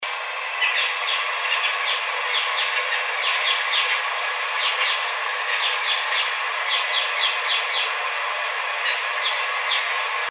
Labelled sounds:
Colombian Mountain Grackle (Macroagelaius subalaris)
- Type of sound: song
- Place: Soata (Reserva de Aves para Amazilia castaneiventris y Macroagelaius), Colombia
- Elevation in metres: 2100
- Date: 2010-11-17 08:00